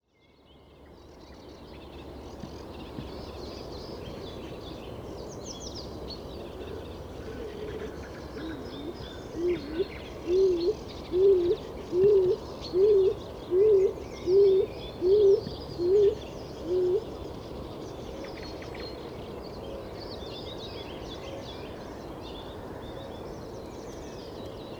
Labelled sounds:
Stock Dove (Columba oenas)
- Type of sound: song
- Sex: male
- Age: adult
- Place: Kärret, Ågesta, Sweden
- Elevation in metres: 30
- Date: 2023-05-14 07:30